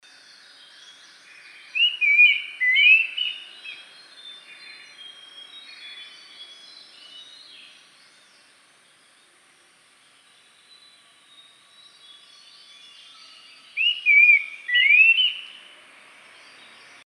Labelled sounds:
Horsfield's Babbler (Malacocincla sepiaria)
- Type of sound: duet, song
- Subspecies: sepiaria
- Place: Mt Ijen access road, Kabupaten Banyuwangi, Jawa Timur, Indonesia
- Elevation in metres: 1800
- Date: 2019-02-21 06:41